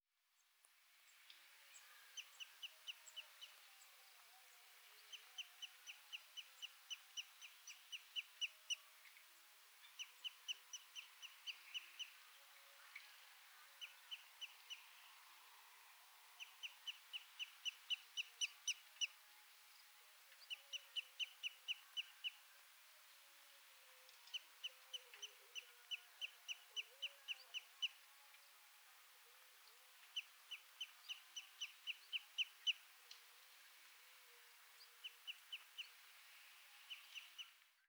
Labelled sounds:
Common Greenshank (Tringa nebularia)
- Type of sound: call
- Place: Chum Kriel (near Krong Kampot), Tuek Chhou, Kampot Province, Cambodia
- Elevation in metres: 0
- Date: 2023-02-05 17:30